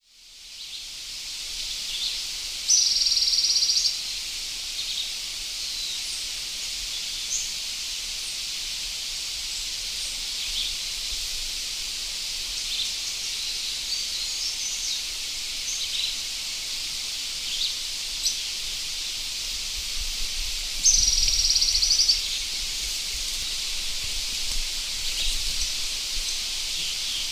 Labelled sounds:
Southern Bristle Tyrant (Pogonotriccus eximius)
- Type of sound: song
- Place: Salseiro, Vidal Ramos, Santa Catarina, Brazil
- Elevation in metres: 450
- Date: 2010-12-19